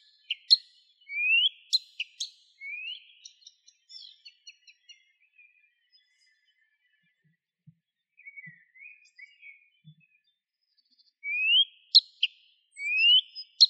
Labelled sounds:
Blyth's Reed Warbler (Acrocephalus dumetorum)
- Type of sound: song